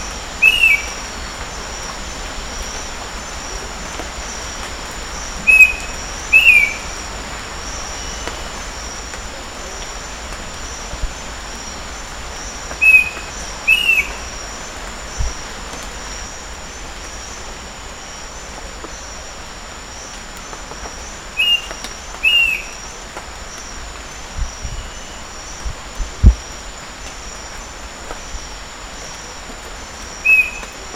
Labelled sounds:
Chestnut-backed Antbird (Poliocrania exsul)
- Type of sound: song